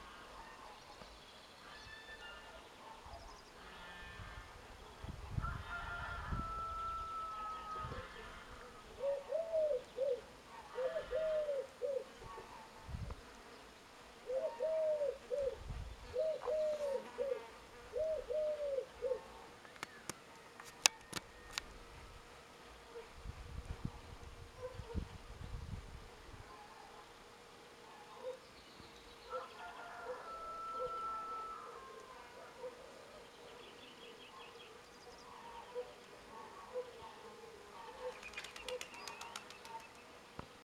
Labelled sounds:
Eurasian Collared Dove (Streptopelia decaocto)
- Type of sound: song